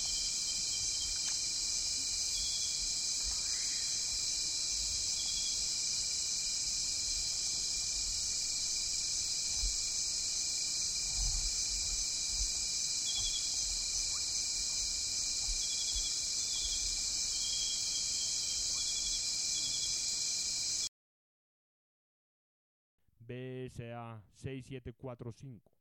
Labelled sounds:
Pauraque (Nyctidromus albicollis)